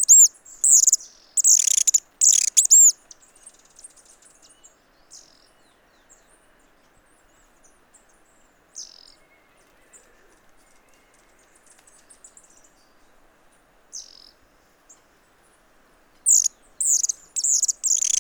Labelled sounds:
Unstreaked Tit-Tyrant (Uromyias agraphia)
- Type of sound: call